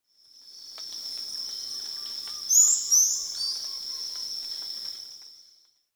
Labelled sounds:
Hook-billed Hermit (Glaucis dohrnii)
- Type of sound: flight call
- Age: adult
- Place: Camacan, Bahia, Brazil
- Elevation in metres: 360
- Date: 2017-05-11 09:00